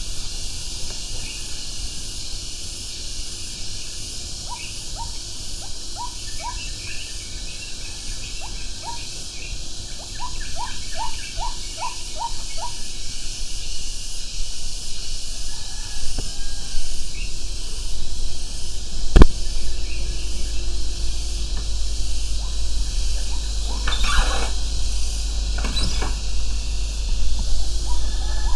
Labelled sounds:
White-breasted Waterhen (Amaurornis phoenicurus)
- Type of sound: song